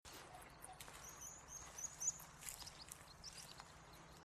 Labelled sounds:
Meadow Pipit (Anthus pratensis)
- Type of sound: call, flight call
- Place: Margem do Rio Minho, Vila Nova de Cerveira, Viana do Castelo, Portugal
- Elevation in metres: 0
- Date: 2017-12-16 13:14